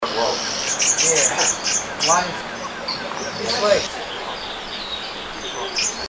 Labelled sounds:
Nelicourvi Weaver (Ploceus nelicourvi)
- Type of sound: call
- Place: Ranomafana National Park, Fianarantsoa, Madagascar
- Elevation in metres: 1100
- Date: 2013-11-07 10:30